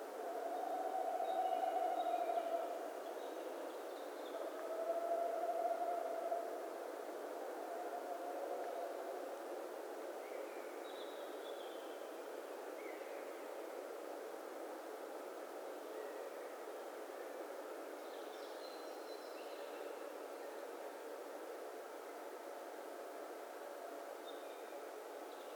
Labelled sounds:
Tawny Owl (Strix aluco)
- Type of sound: song